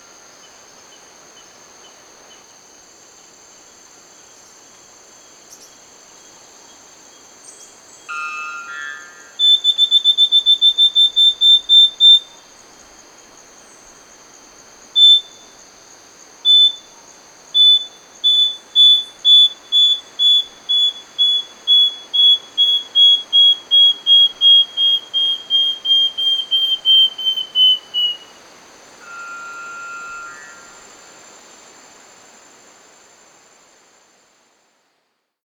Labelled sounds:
Wing-banded Wren (Microcerculus bambla)
- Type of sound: song